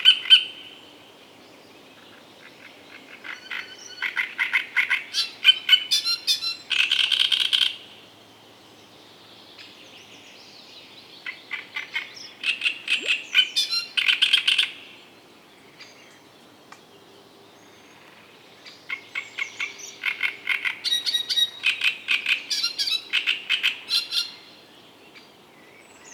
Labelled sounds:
Great Reed Warbler (Acrocephalus arundinaceus)
- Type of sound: song